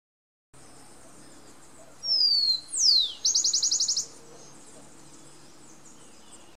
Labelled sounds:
Rufous-collared Sparrow (Zonotrichia capensis)
- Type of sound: song
- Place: Tángara, Dapa, Yumbo, Valle del Cauca, Colombia
- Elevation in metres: 1700
- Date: 2016-11-07 09:00
- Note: Habitat: garden